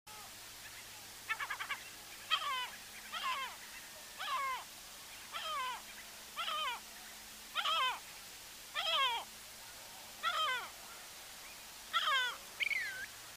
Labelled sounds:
Yellow-legged Gull (Larus michahellis)
- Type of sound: call
- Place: salinas de bonanza, sanlúcar de barrameda, cádiz, andalucía, Spain
- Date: 2016-08-07